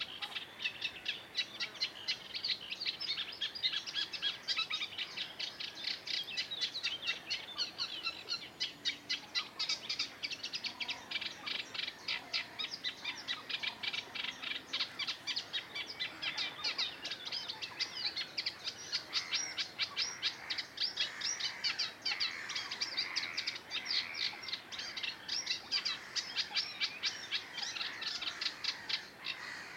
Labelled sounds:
Eurasian Reed Warbler (Acrocephalus scirpaceus)
- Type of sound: song